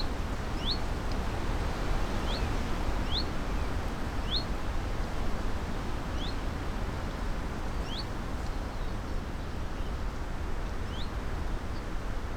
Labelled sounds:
Common Chiffchaff (Phylloscopus collybita)